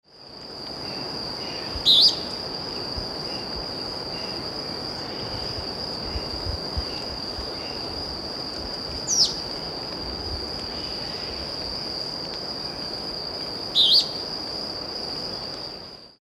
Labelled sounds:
Greenish Elaenia (Myiopagis viridicata)
- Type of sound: call
- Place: Argentina Jujuy: 6.3 km NW of El Bananal, Argentina
- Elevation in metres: 600
- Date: 2000-02-20 07:45